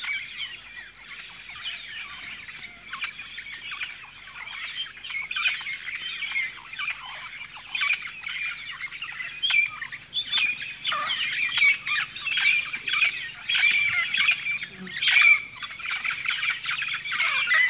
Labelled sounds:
Red-lored Amazon (Amazona autumnalis)
- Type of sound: call